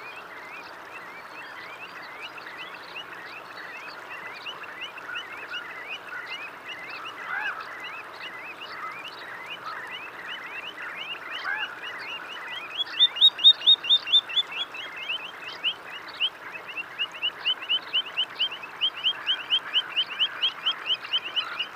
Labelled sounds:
Spotted Sandpiper (Actitis macularius)
- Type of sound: song